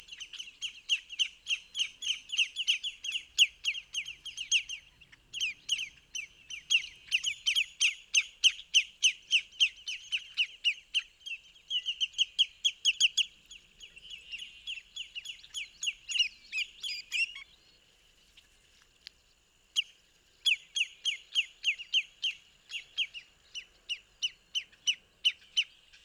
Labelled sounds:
Lesser Yellowlegs (Tringa flavipes)
- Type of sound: alarm call
- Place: Texcoco Municipality, Estado de México, Mexico
- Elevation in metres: 2200
- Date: 2019-07-19 10:30